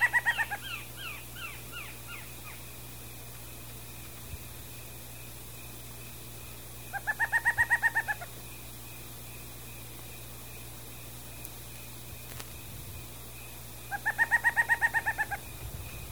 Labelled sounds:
Koepcke's Screech Owl (Megascops koepckeae)
- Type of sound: song